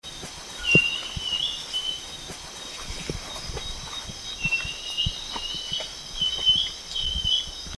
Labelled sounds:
Northern Schiffornis (Schiffornis veraepacis)
- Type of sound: song
- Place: Las Heliconias Lodge, Volcan Tenorio, Alajuela, Costa Rica
- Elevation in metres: 550
- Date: 2014-01-12 18:30
- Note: Correctly Ided by Kevin Easley